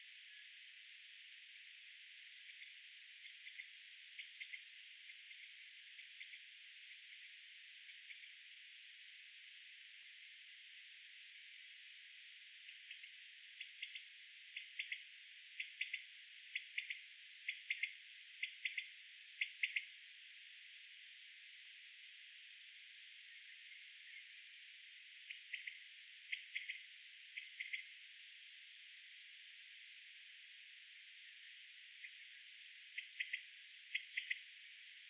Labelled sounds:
Common Quail (Coturnix coturnix)
- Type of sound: nocturnal flight call
- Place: Nijmegen, Nijmegen, Gelderland, Netherlands
- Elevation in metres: 30
- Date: 2021-05-15 04:18